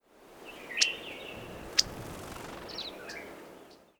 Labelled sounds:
Mauritius Fody (Foudia rubra)
- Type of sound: call
- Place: Black River Gorges National Park, Savanne District, Mauritius
- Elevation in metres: 700
- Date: 2017-10-03 14:20